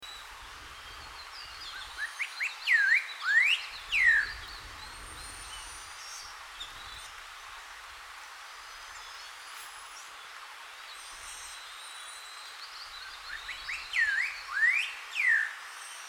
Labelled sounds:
Striated Laughingthrush (Grammatoptila striata)
- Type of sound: song
- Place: Sattal, Nainital, Uttarakhand, India
- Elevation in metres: 1300
- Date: 2016-04-04 10:30